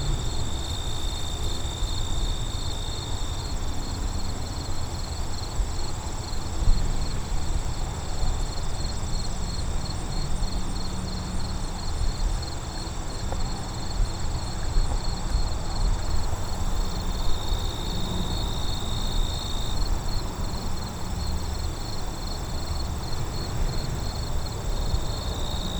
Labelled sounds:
Black-horned tree cricket (Oecanthus nigricornis)
- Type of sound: calling song
- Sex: male
- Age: adult
- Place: Croton Point Park, Croton-on-Hudson, Westchester County, New York, United States
- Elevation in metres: 30
- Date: 2023-09-22 14:10
- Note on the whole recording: Same as previous. Windy and partly cloudy. Ambient temperature may not reflect cricket's temperature